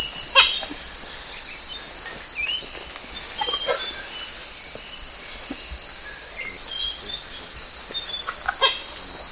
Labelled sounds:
Mindanao Hornbill (Penelopides affinis)
- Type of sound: call
- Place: PICOP, Bislig, Mindanao, Philippines
- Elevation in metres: 160
- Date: 2015-01-24 09:00